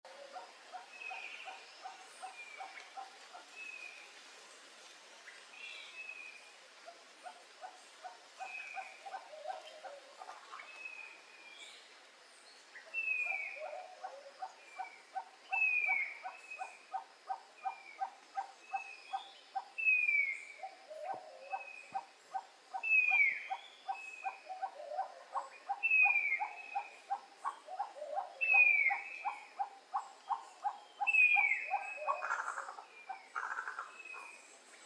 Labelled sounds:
Black-throated Toucanet (Aulacorhynchus atrogularis)
- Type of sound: call
- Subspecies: atrogularis
- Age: adult
- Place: Sadiri Lodge, Bolivia
- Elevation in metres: 900
- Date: 2023-11-03 06:48
- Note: not seen; a couple of rattle calls after 0:31